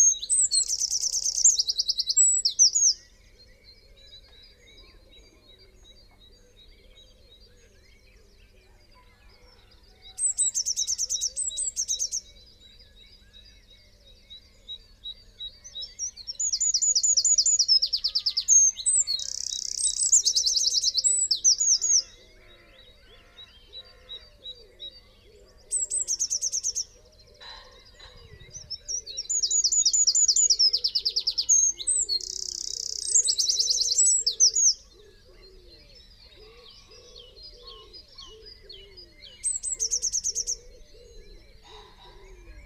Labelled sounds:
Eurasian Wren (Troglodytes troglodytes)
- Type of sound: song